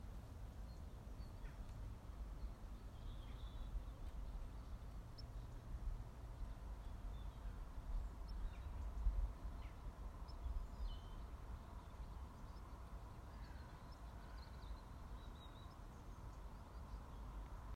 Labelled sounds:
Red Phalarope (Phalaropus fulicarius)
- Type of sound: flight call
- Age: juvenile
- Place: Cheddar Reservoir, Somerset, England, United Kingdom
- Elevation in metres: 20
- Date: 2020-09-06 07:30
- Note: Recorded on iphone SE. Converted m4a file to mp3. 7 calls but quite faint